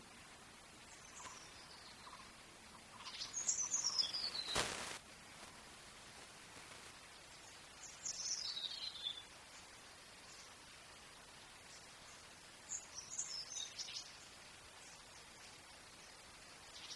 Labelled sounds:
Fulvous-chested Jungle Flycatcher (Cyornis olivaceus)
- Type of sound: song
- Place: Tapan Road, West Sumatra, Sumatra, Indonesia
- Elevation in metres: 1100
- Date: 2015-03-03 10:30